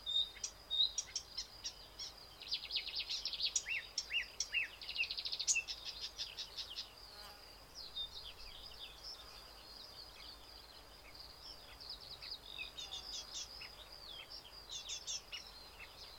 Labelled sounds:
Marsh Warbler (Acrocephalus palustris)
- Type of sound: song